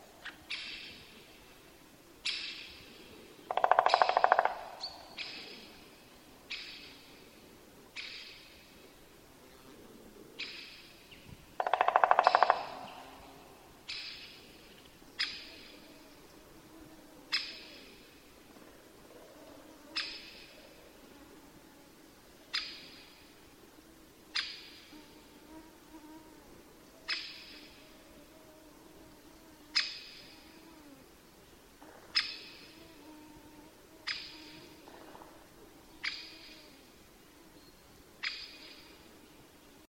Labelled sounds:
Eurasian Three-toed Woodpecker (Picoides tridactylus)